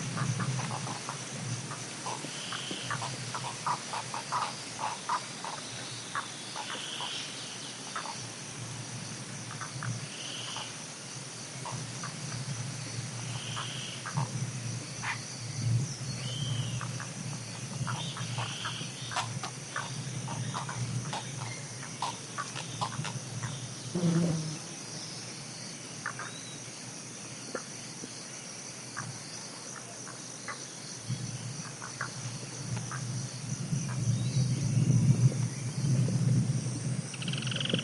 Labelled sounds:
Greater Ani (Crotophaga major)
- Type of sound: call